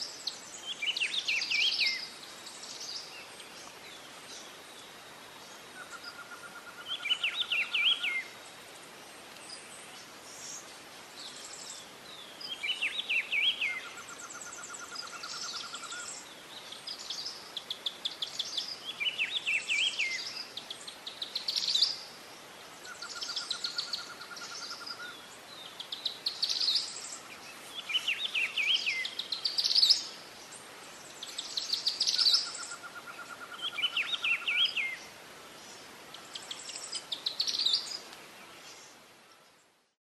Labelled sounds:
Rufous-browed Peppershrike (Cyclarhis gujanensis)
- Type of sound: song